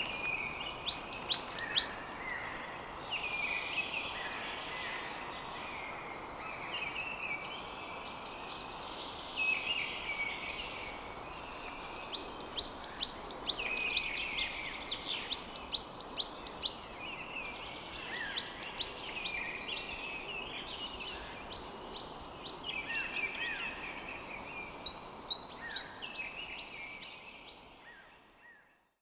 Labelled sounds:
Coal Tit (Periparus ater)